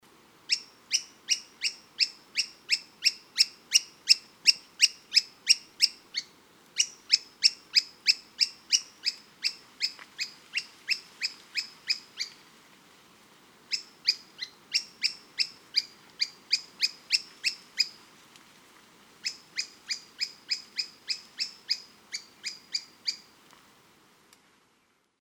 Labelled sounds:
Olivaceous Woodcreeper (Sittasomus griseicapillus)
- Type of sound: call
- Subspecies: reiseri
- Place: Chapada do Araripe. National Forest above Crato, Brazil
- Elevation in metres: 900
- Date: 2001-11-14 07:51
- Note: Dry forest. After playback of pre-recorded tape